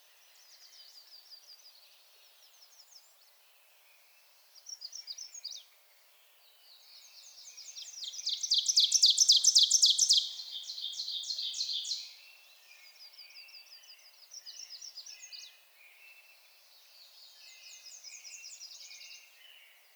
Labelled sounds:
Ovenbird (Seiurus aurocapilla)
- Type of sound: song